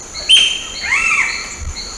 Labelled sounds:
Squirrel Cuckoo (Piaya cayana)
- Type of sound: call
- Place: Noel Kempff Mercado National Park, Huanchaca Dos, Bolivia
- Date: 2002-11-13 17:40
- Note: single song. Habitat: Evergreen lowland forest, Gallery forest. Ref: NKM08A345